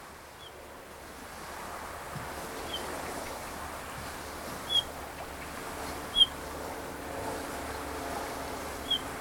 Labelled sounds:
Eurasian Bullfinch (Pyrrhula pyrrhula)
- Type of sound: call
- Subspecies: pyrrhula
- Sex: male
- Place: Marken, Waterland, North Holland, Netherlands
- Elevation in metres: 0
- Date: 2023-12-01 12:30